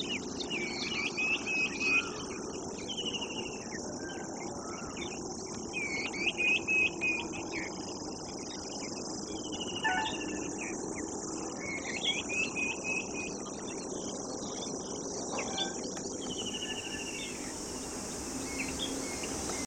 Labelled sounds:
Common Woodshrike (Tephrodornis pondicerianus)
- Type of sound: call